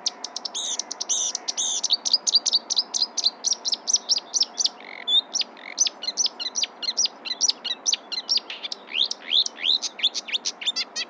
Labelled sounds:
Marsh Warbler (Acrocephalus palustris)
- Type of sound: song